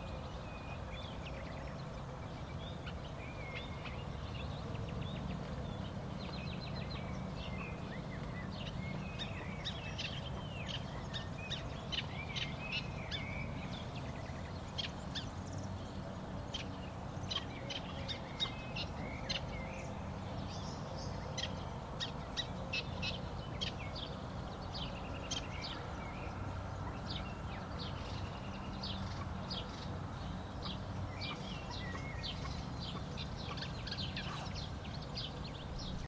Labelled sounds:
African Reed Warbler (Acrocephalus baeticatus)
- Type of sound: song